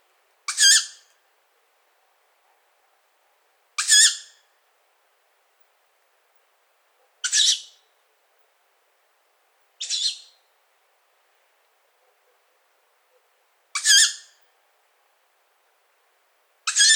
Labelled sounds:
Tawny Owl (Strix aluco)
- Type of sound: begging call